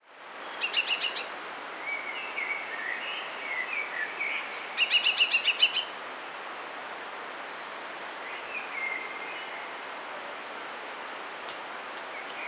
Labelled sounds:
Common Chaffinch (Fringilla coelebs)
- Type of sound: call, flight call
- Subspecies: maderensis
- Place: Madeira, Madeira, Portugal
- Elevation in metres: 550
- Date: 2016-05-02 20:40